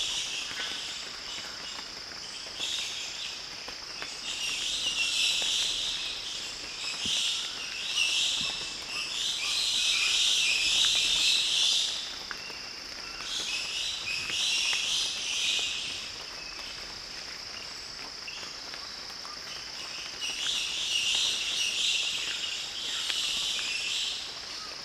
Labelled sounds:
Black Lory (Chalcopsitta atra)
- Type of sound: call
- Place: near Malagufuk, Klasow Valley, Sorong, Papua Barat, Indonesia
- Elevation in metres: 100
- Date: 2019-08-18 08:30